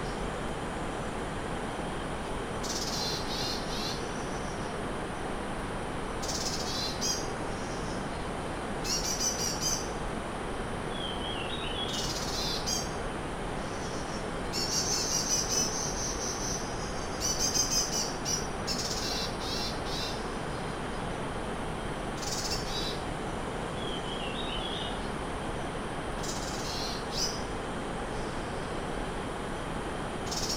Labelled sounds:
White-bellied Erpornis (Erpornis zantholeuca)